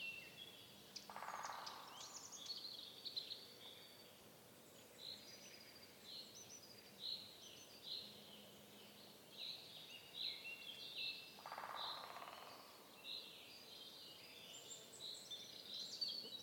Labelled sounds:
Great Spotted Woodpecker (Dendrocopos major)
- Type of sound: drumming